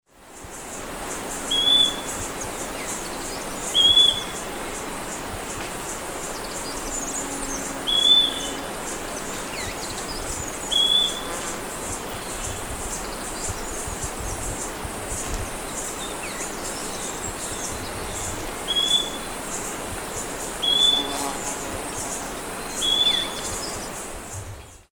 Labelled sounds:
Western Wood Pewee (Contopus sordidulus)
- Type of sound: call
- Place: Napo: 'Cabañas San Isidro', 1-2 km SW Cosanga, Ecuador
- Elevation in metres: 2050